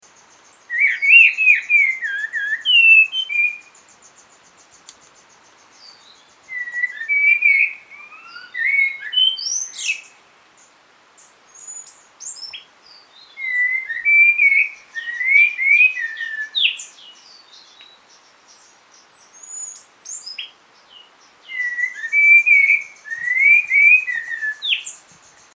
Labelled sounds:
Spot-winged Thrush (Geokichla spiloptera)
- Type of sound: song
- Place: Horton Plains NP, Sabaragamuwa Province, Sri Lanka
- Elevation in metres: 2100
- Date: 2014-12-17